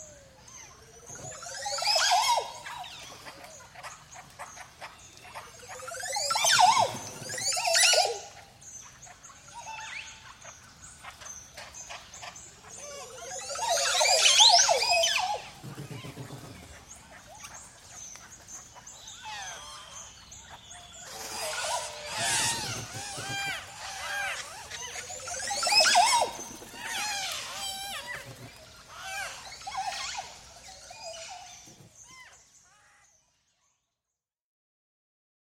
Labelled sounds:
Montezuma Oropendola (Psarocolius montezuma)
- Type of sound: call